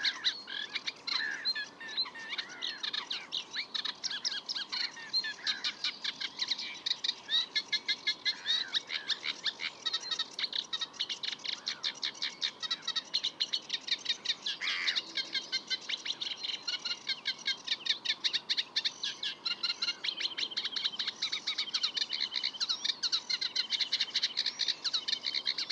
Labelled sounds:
Eurasian Reed Warbler (Acrocephalus scirpaceus)
- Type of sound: song